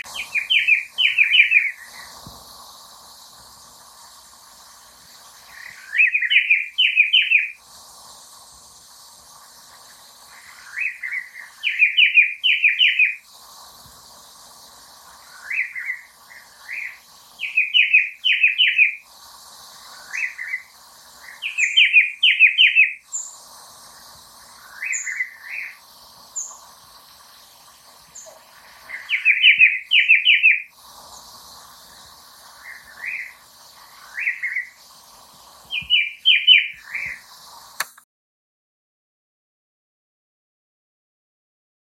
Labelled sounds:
Blyth's Shrike-babbler (Pteruthius aeralatus)
- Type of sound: song
- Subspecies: cameranoi
- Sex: male
- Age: adult
- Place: Close to the summit of Gunung Brinchang, Cameron Highlands, Pahang, Malaysia
- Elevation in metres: 1900
- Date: 2000-05-15 11:29
- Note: Except to remove extraneous hissing sounds during recording, the recording was not modified. The singing individual was moving in the foliage of a branch in upper montane forest. A Malayan Laughingthrush "Trochalopteron peninsulae' is singing in the background. Except for intermittent bouts of mist, the weather was bright and sunny, illuminating the bird, the features of which were clearly seen